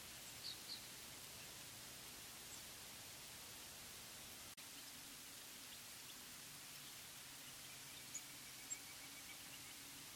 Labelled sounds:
Great Tit (Parus major)
- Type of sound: call